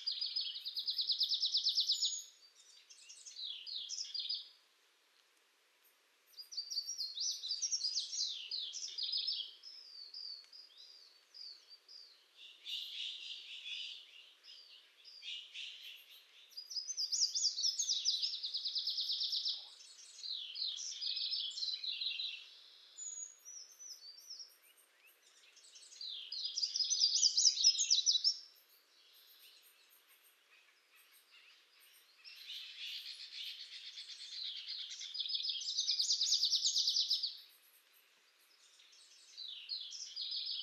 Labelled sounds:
Red-faced Warbler (Cardellina rubrifrons)
- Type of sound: song